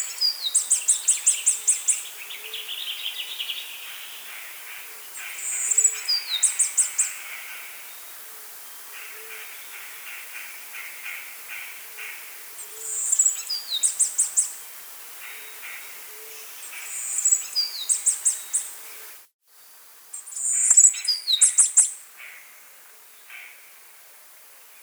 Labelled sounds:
Slate-colored Seedeater (Sporophila schistacea)
- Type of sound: song